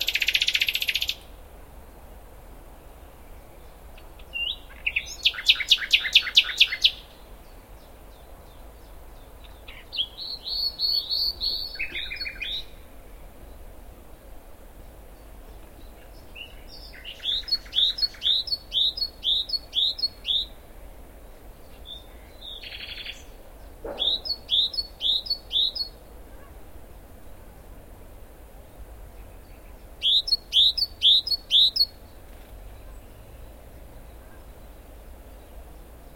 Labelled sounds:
Common Nightingale (Luscinia megarhynchos)
- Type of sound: song